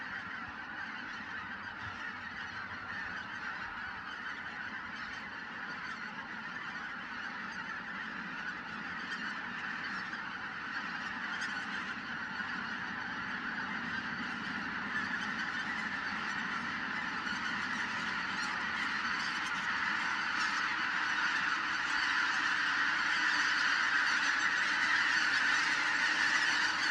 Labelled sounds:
Greater White-fronted Goose (Anser albifrons)
- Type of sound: flight call
- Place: Wesel (near Xanten), Düsseldorf, Nordrhein-Westfalen, Germany
- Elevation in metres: 20
- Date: 2008-12-25 07:18
- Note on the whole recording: Aufflug von ca. 15000 Bless-Gänsen vom Schlafplatz